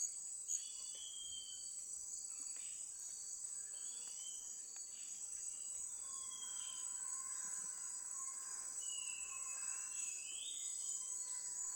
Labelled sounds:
Guianan Schiffornis (Schiffornis olivacea)
- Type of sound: song
- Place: Mari Mari, Presidente Figueiredo, Amazonas, Brazil
- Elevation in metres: 160
- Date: 2020-12-24 09:00